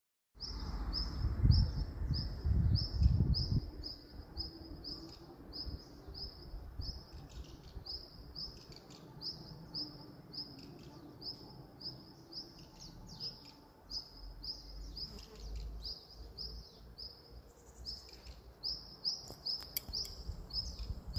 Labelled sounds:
Black Redstart (Phoenicurus ochruros)
- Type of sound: alarm call
- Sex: female
- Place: San Giovanni in Fiore, Provincia di Cosenza, Calabria, Italy
- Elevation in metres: 1100
- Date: 2019-07-13 19:30
- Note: individuo femmina in allarme